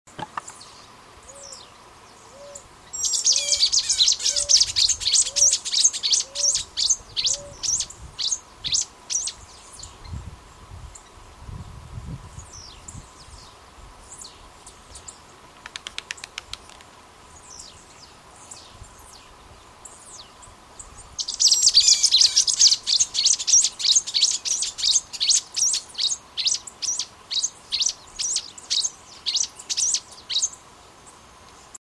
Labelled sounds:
Cinereous Warbling Finch (Microspingus cinereus)
- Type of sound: song
- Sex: female, male
- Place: Lavras, Lavras, Minas Gerais, Brazil
- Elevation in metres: 850
- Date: 2011-04-09 08:30